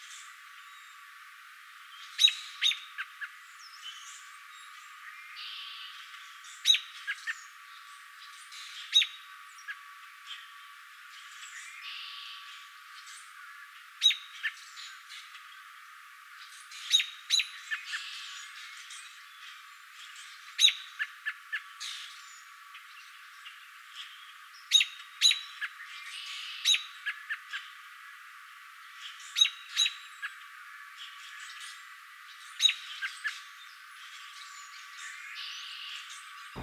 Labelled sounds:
American Robin (Turdus migratorius)
- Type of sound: call